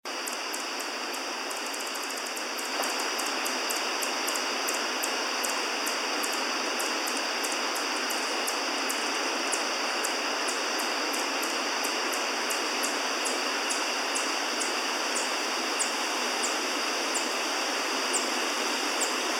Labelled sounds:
White-necked Jacobin (Florisuga mellivora)
- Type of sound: call, song?
- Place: Brownsberg, Suriname
- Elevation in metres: 460
- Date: 2011-03-18 08:05